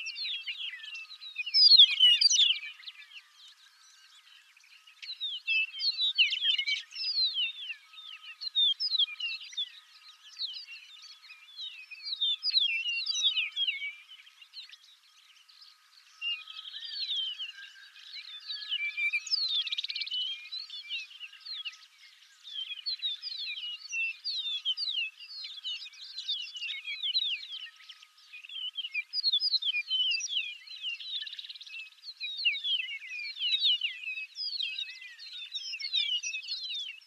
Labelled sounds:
Western Meadowlark (Sturnella neglecta)